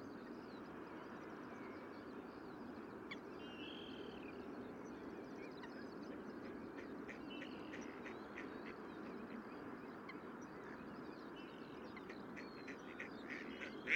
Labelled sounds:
Water Rail (Rallus aquaticus)
- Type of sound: call